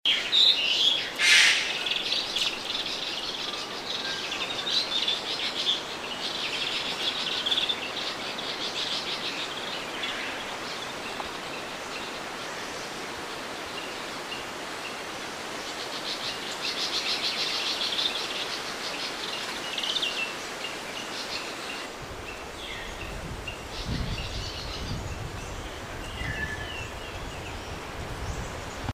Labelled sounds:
Black-tailed Monarch (Symposiachrus verticalis)
- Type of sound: call
- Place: Pokili Reserve, New Britain, Bismarck Archipelago, Papua New Guinea
- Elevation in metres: 20
- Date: 2009-08-20 08:30